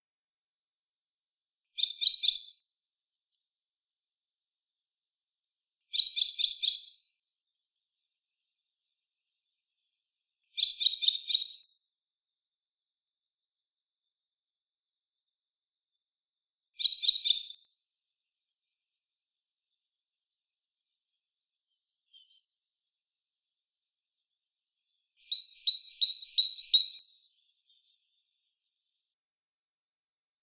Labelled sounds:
Great Tit (Parus major)
- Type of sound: call, song
- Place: Essen-Werden, Ruhrgebiet, Nordrhein-Westfalen, Germany
- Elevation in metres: 90
- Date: 2017-01-10 16:00